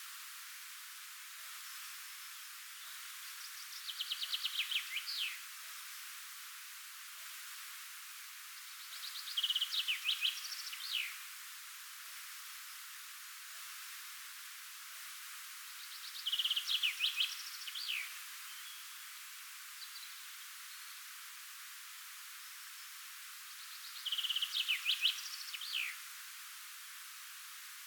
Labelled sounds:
Common Chaffinch (Fringilla coelebs)
- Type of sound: song